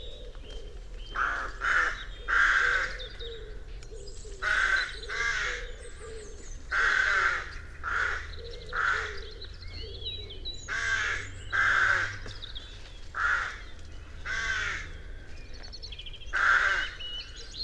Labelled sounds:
Rook (Corvus frugilegus)